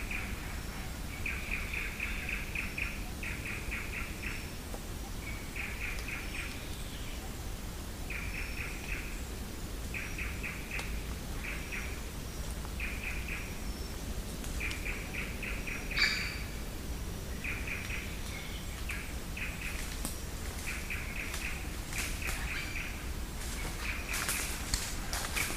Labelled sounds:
Orange-winged Amazon (Amazona amazonica)
- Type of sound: group